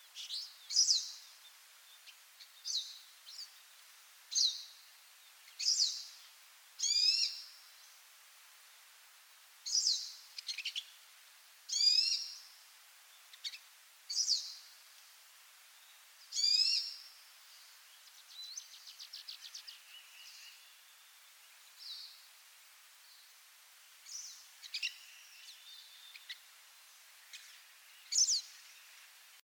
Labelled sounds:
Pine Siskin (Spinus pinus)